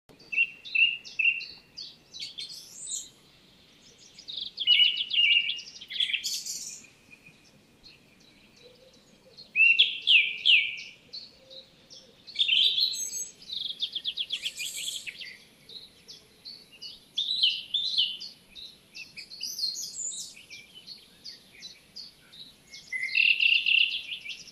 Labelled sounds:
Song Thrush (Turdus philomelos)
- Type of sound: song
- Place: Oder-Spree (near Tauche), Brandenburg, Germany
- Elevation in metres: 70
- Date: 2016-07-09 04:55